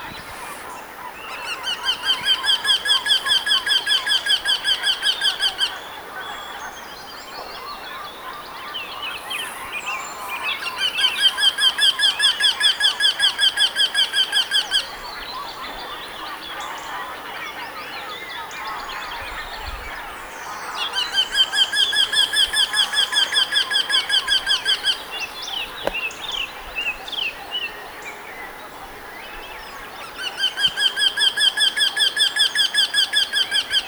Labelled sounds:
Eurasian Wryneck (Jynx torquilla)
- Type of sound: song
- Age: adult
- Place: Ronneby Municipality, Blekinge län, Sweden
- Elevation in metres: 0
- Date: 2019-04-25 17:15